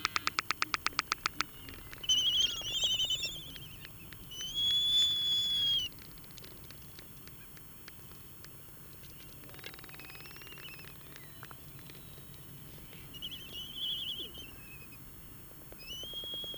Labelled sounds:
Black-footed Albatross (Phoebastria nigripes)
- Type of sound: call